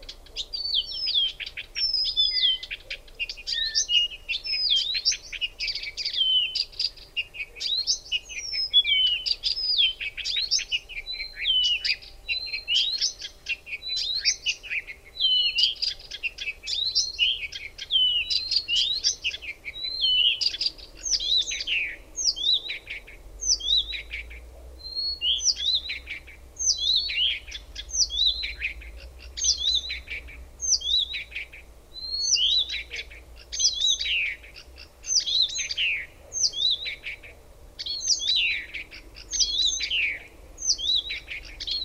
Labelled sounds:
Blyth's Reed Warbler (Acrocephalus dumetorum)